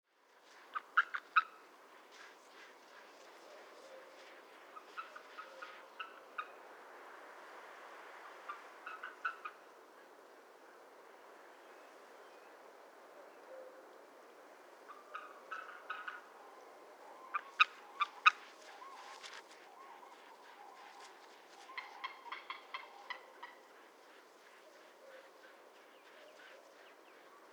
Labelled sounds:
White-tailed Eagle (Haliaeetus albicilla)
- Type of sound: alarm call
- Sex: female, male
- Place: Västra Götalands län, Sweden
- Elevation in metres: 90
- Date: 2019-05-25 22:11
- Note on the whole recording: Alarm at nest